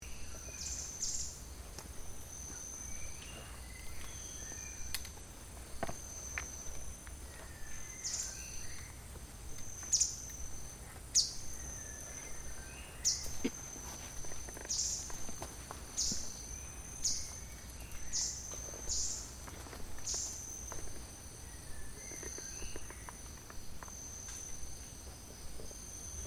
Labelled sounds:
Grey-headed Canary-flycatcher (Culicicapa ceylonensis)
- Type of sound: alarm call
- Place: Teak plantation, Vientiane Prefecture, Laos
- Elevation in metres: 200
- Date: 2018-11-10 18:30
- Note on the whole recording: Same male as XC491046, third cut